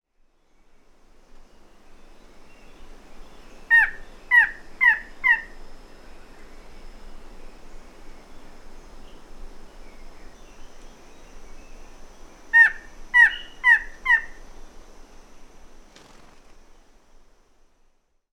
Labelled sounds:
Uniform Antshrike (Thamnophilus unicolor)
- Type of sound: song
- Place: Montezuma Peak Road, Pueblo Rico, Risaralda, W Andes - Tatama National Park, Colombia
- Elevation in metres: 2000